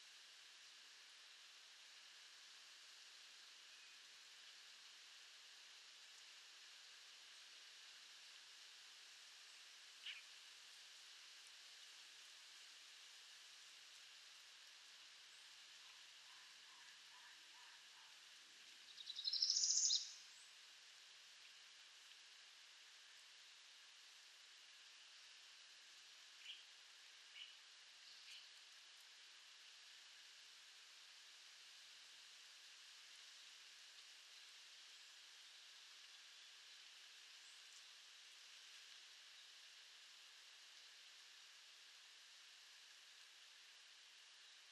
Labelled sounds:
Tropical Parula (Setophaga pitiayumi)
- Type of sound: song